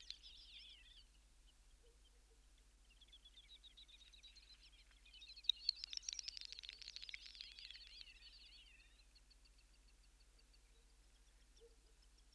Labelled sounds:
Great Snipe (Gallinago media)